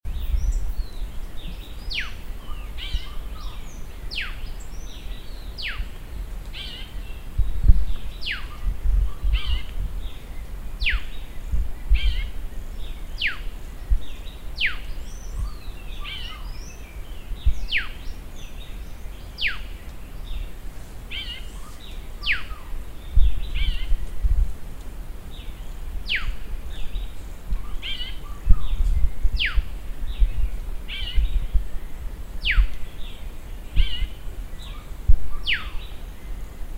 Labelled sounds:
Golden-winged Cacique (Cacicus chrysopterus)
- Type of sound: alarm call, song
- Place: APA Capivari Monos, São Paulo, SP, Brazil
- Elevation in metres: 700
- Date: 2012-01-04 08:00
- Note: FNJV 30171